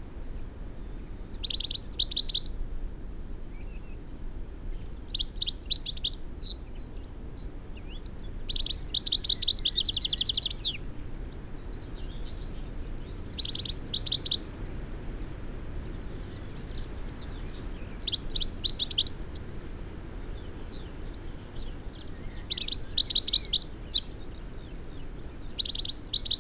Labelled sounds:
European Goldfinch (Carduelis carduelis)